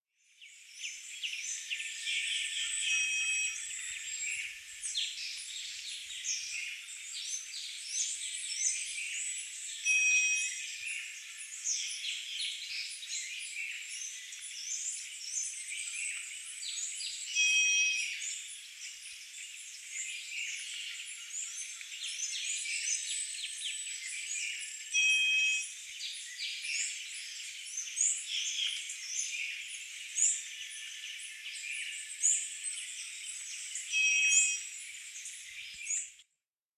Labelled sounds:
White-eared Solitaire (Entomodestes leucotis)
- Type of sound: song
- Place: Villa Rica-Oxapampa road, Pasco, Peru
- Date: 2008-08-03 06:00
- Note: ID certainty 100%. (Archiv. tape 536 side A track 71 seq. B)